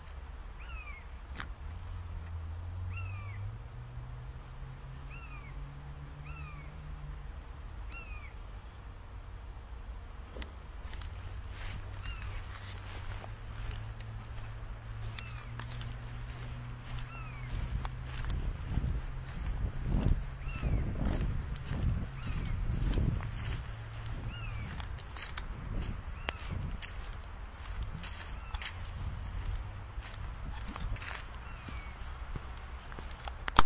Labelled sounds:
Eurasian Jay (Garrulus glandarius)